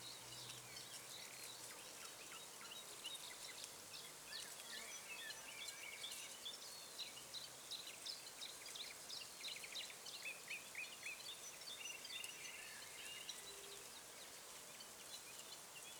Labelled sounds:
Common Chiffchaff (Phylloscopus collybita)
- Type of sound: song